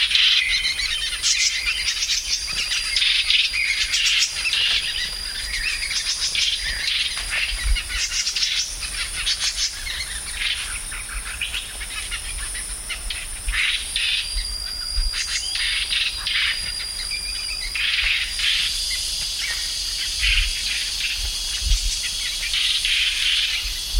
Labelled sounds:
Grey-cheeked Tit-Babbler (Mixornis flavicollis)
- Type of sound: call